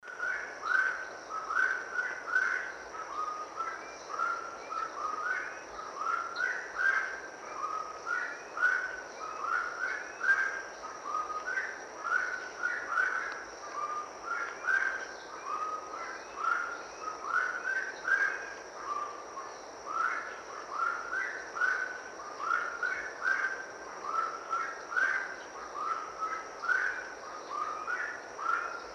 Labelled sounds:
Slaty-breasted Wood Rail (Aramides saracura)
- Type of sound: song
- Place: Sao Paulo; Fazenda Capricornia, near Ubatuba, Brazil
- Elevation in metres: 340
- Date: 1997-12-24